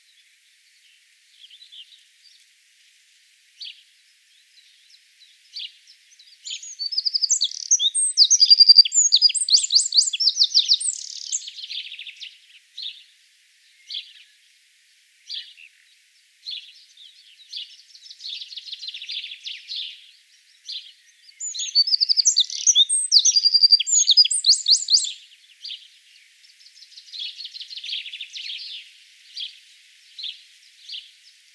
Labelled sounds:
Eurasian Wren (Troglodytes troglodytes)
- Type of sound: song